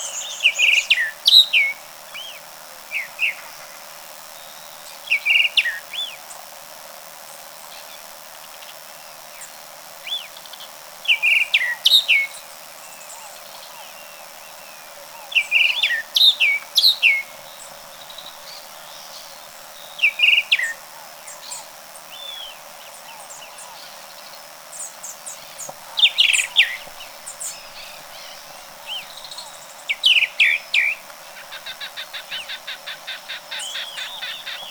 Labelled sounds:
Tropical Mockingbird (Mimus gilvus)
- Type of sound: song